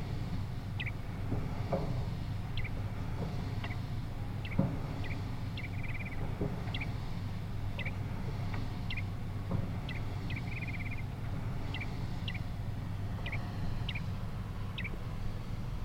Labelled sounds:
Western Meadowlark (Sturnella neglecta)
- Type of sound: call